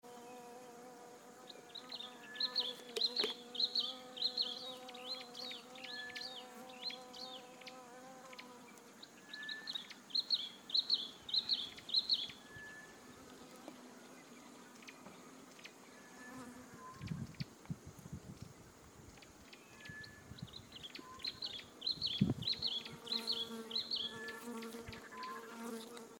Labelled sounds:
Long-billed Crombec (Sylvietta rufescens)
- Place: Xaxaba, Ngamiland East, North-West District, Botswana
- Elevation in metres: 950
- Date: 2019-10-27 07:00
- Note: It was in a shrubby area of the delta. The local called it Black -collared Barbet, but the call does not sound like the one. Sounds like this recording XC589516